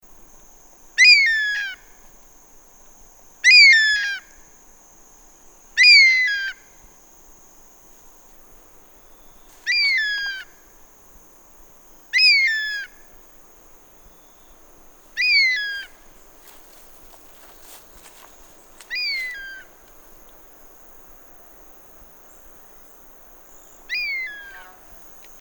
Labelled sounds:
Barred Hawk (Morphnarchus princeps)
- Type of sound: call
- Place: Chical road, Carchi, Ecuador
- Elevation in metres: 2050
- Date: 2011-08-01 14:00
- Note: natural vocalization; calls from a soaring bird